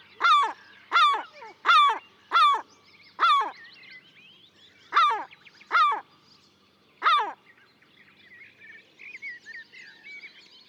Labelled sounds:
European Herring Gull (Larus argentatus)
- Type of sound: alarm call